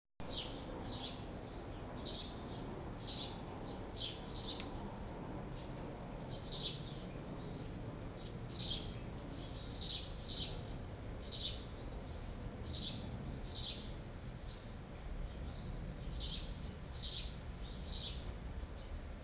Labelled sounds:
House Sparrow (Passer domesticus)
- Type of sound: call, song
- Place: Montréal, Montréal, Québec, Canada
- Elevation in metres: 50
- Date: 2024-01-28 08:00
- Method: in the hand